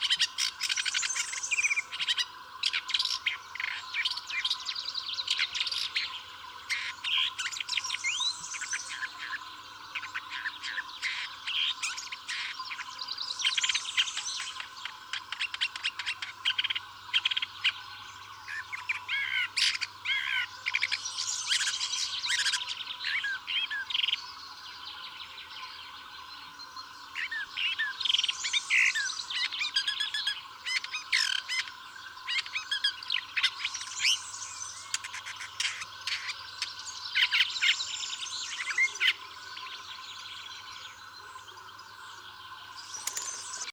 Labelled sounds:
Woodchat Shrike (Lanius senator)
- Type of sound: song